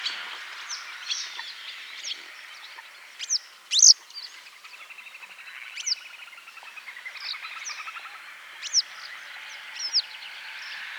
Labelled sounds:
Western Yellow Wagtail (Motacilla flava)
- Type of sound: call, flight call
- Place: Rogliano, Haute-Corse, Corse, France
- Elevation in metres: 0
- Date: 2019-04-12 07:00